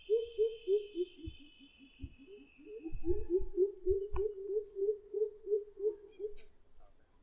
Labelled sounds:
Andaman Coucal (Centropus andamanensis)
- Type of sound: song
- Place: Chidiya Tapu, South Andaman, Andaman and Nicobar Islands, India
- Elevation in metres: 60
- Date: 2019-04-28 18:30